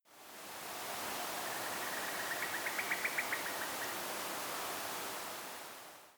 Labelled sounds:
Common Cuckoo (Cuculus canorus)
- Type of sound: Nocturnal flight call, female bird song, flight call
- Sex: female
- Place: Tarnos, Landes, Nouvelle-Aquitaine, France
- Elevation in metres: 40
- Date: 2019-05-04 04:45
- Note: Filters use : Amplify 20 dB; High Pass Filter : 2000 kHz, 12 dB; Fade in, Fade out